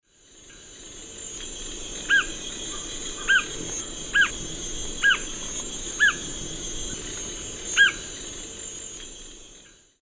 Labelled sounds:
Plain Antvireo (Dysithamnus mentalis)
- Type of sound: call
- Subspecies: aequatorialis
- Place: Manabí: Río Ayampe, Ecuador
- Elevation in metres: 50